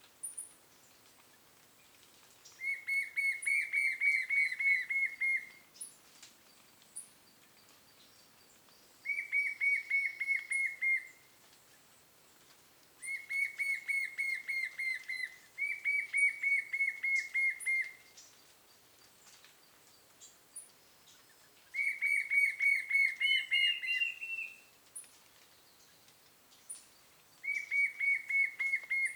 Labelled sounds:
White-shouldered Fire-eye (Pyriglena leucoptera)